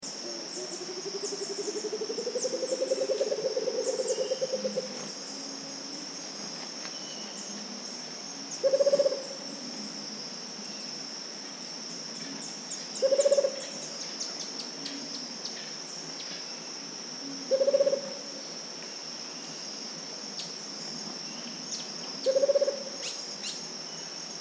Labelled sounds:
Rufous-capped Motmot (Baryphthengus ruficapillus)
- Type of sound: duet, song
- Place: Reserva Ecológica dos Petroleiros, Tinguá, Nova Iguaçu, RJ, Brazil
- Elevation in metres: 100
- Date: 2017-05-08 16:30